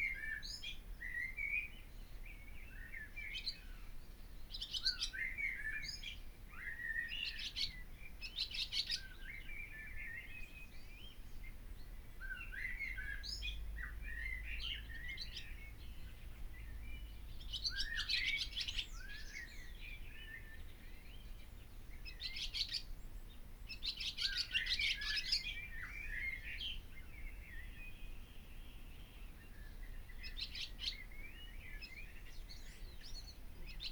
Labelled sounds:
Barn Swallow (Hirundo rustica)
- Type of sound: song